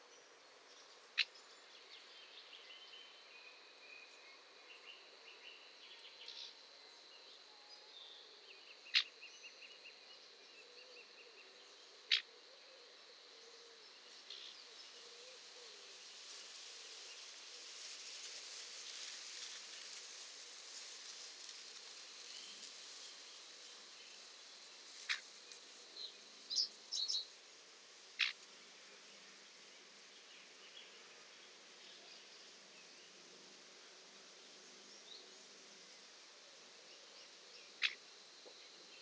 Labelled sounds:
Eurasian Reed Warbler (Acrocephalus scirpaceus)